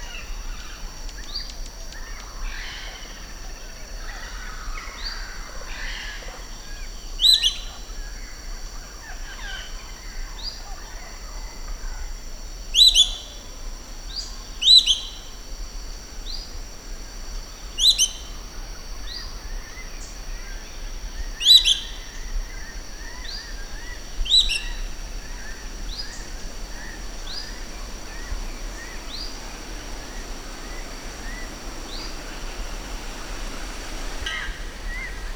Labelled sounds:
Giant Kingbird (Tyrannus cubensis)